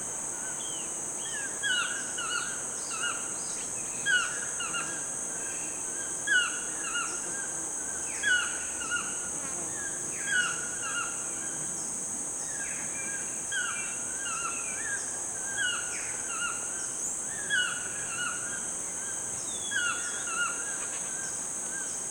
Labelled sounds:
Yellow-throated Toucan (Ramphastos ambiguus)
- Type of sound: song